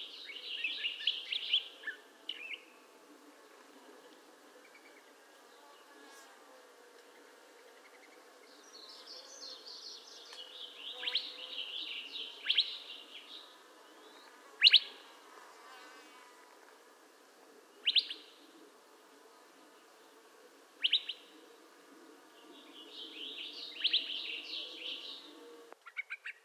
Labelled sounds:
Curve-billed Thrasher (Toxostoma curvirostre)